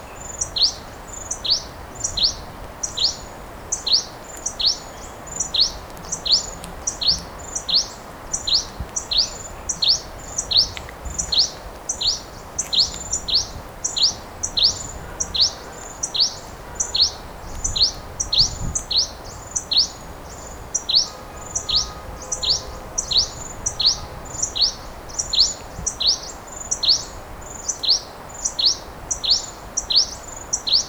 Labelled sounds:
Western Crowned Warbler (Phylloscopus occipitalis)
- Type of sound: call, song
- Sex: male
- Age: adult
- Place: Shimla (near Madhaon), Shimla Division, Himachal Pradesh, India
- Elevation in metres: 2900
- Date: 2023-05-29 16:00